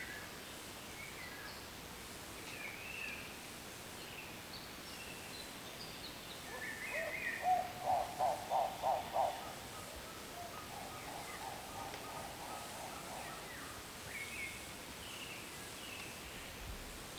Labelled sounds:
Livingstone's Turaco (Tauraco livingstonii)
- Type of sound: song